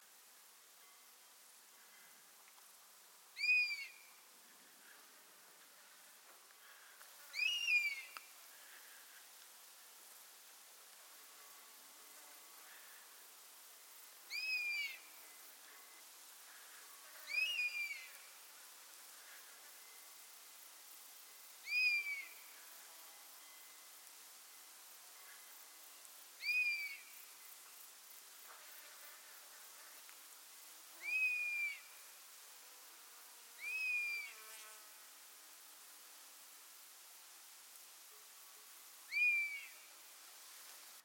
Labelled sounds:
European Honey Buzzard (Pernis apivorus)
- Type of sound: call, song
- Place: San Giovanni Ilarione, Provincia di Verona, Veneto, Italy
- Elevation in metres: 650
- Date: 2015-08-21 10:00